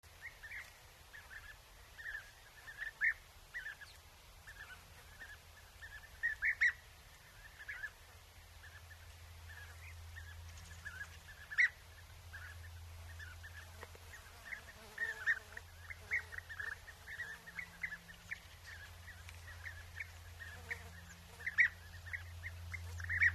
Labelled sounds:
European Bee-eater (Merops apiaster)
- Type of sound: call, flight call
- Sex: female, male
- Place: espartinas, sevilla, andalucía, Spain
- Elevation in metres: 140
- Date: 2017-05-14